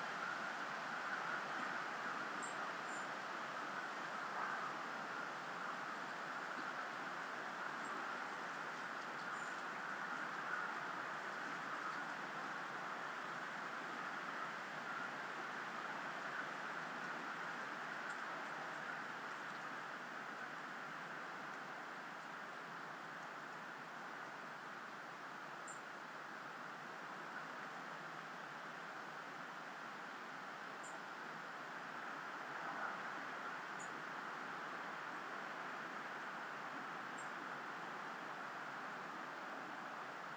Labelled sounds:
Common Blackbird (Turdus merula)